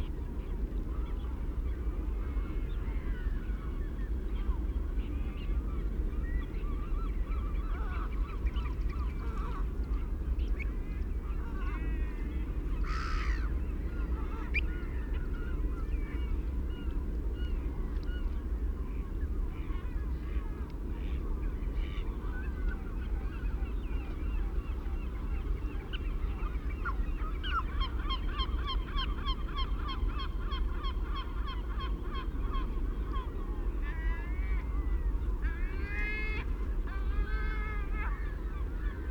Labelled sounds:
Black-headed Gull (Chroicocephalus ridibundus)